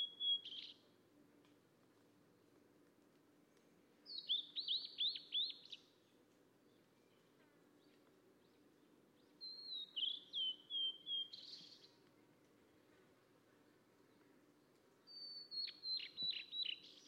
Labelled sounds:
Blue-and-white Flycatcher (Cyanoptila cyanomelana)
- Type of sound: song